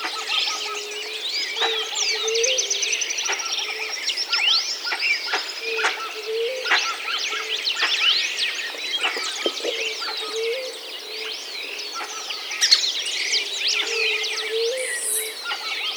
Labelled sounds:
Yungas Guan (Penelope bridgesi)
- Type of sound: call